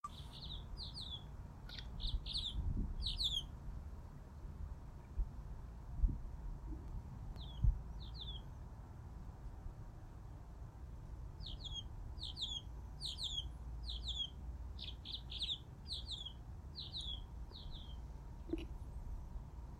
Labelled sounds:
Cuban Martin (Progne cryptoleuca)
- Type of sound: song
- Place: Guantanamo Bay Naval Station, Cuba
- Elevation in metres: 10
- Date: 2018-04-19 13:45